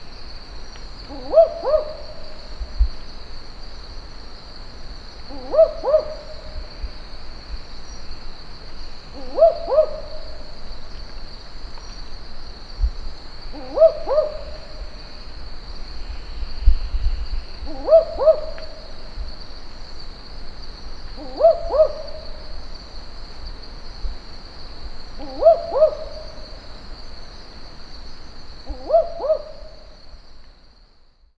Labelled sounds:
Barking Owl (Ninox connivens)
- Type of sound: song